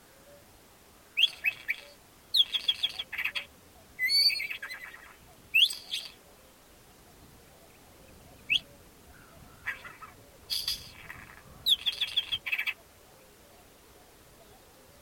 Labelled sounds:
Isabelline Wheatear (Oenanthe isabellina)